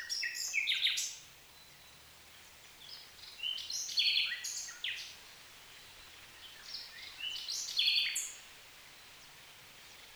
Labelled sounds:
Common Nightingale (Luscinia megarhynchos)
- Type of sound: song